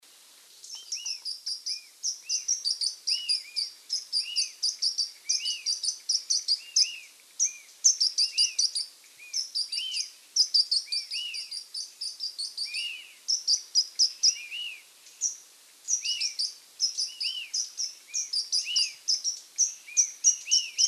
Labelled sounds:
Thorn-tailed Rayadito (Aphrastura spinicauda)
- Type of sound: call
- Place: Río Lenca, Parque Nacional Alerce Andino, Llanquihue, Los Lagos, Chile
- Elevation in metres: 170
- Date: 2020-02-25 18:05
- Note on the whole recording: DCB 799-7